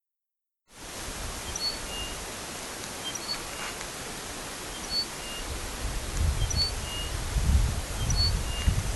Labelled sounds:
Bar-tailed Lark (Ammomanes cinctura)
- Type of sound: song
- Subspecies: arenicolor
- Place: Har Hanegev Hadromi, Be'er Sheva, South District, Israel
- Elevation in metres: 500
- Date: 2014-04-20 08:00
- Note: Israeli birds sing very different from W African birds